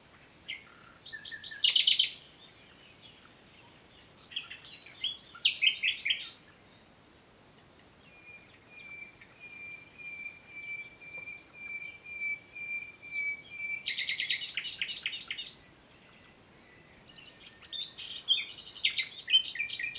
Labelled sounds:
Common Nightingale (Luscinia megarhynchos)
- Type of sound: song